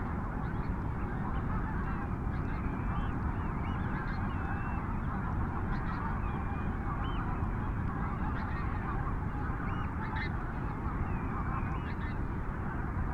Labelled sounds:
Pink-footed Goose (Anser brachyrhynchus)